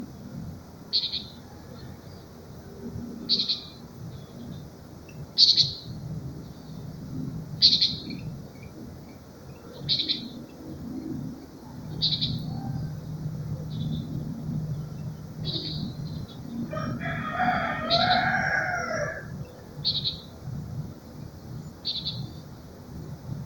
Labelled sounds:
Antillean Nighthawk (Chordeiles gundlachii)
- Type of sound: song
- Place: Las Delicias, Cotorro, Cuba
- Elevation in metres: 100
- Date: 2022-06-27 06:02